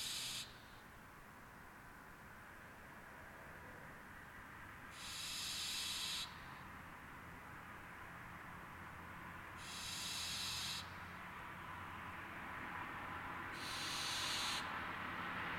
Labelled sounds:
Western Barn Owl (Tyto alba)